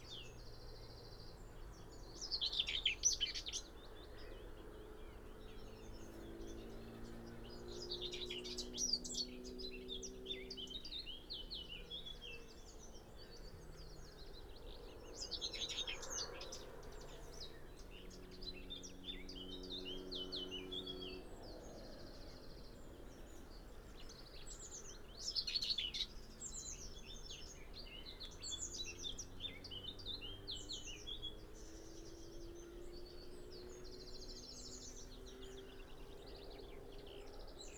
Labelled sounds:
Common Whitethroat (Curruca communis)
- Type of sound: song
- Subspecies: communis
- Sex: male
- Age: adult
- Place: Ryedale District (near West Lutton), North Yorkshire, England, United Kingdom
- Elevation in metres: 90
- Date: 2022-05-17 07:15